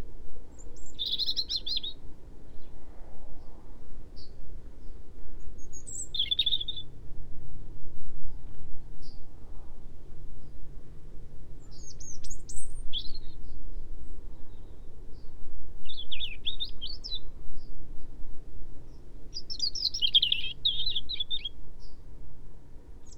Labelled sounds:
European Robin (Erithacus rubecula)
- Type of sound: song